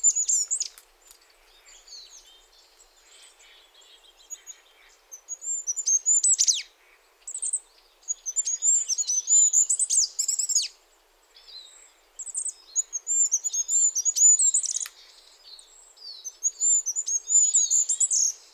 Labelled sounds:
Goldcrest (Regulus regulus)